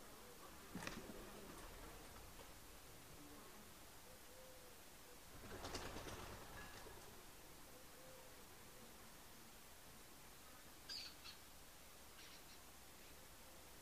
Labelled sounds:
Lesser Kestrel (Falco naumanni)